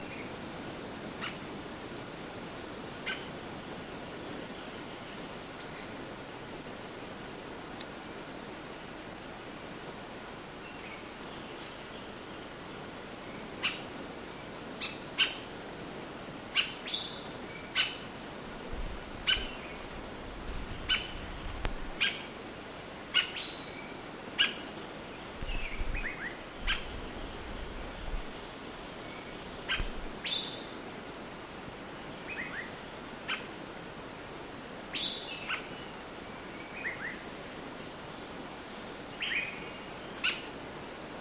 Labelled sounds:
Red-collared Woodpecker (Picus rabieri)
- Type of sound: call
- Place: Vu Qang, Ha Tinh Province, Vietnam
- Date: 1994-06-12
- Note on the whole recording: Previously published on AVoCet as AV5443. Certainty: 100%. ID determined by: seen. GPS: Threatened Birds of Asia. Habitat: on a ridge in primary forest, selectively logged in places